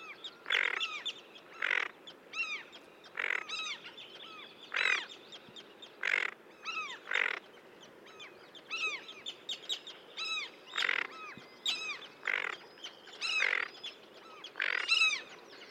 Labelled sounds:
Tufted Duck (Aythya fuligula)
- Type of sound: call